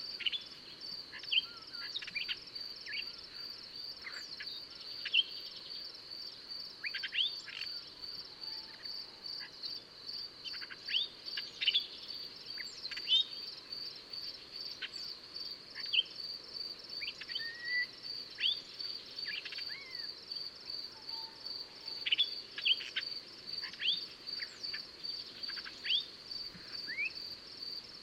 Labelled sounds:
Hooded Oriole (Icterus cucullatus)
- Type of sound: dawn song